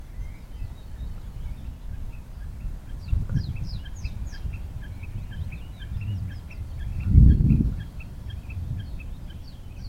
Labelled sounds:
Common Snipe (Gallinago gallinago)
- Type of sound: call
- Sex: female
- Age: adult
- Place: Kampinos National Park (near Brzozówka), nowodworski, mazowieckie, Poland
- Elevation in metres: 70
- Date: 2021-04-04 09:00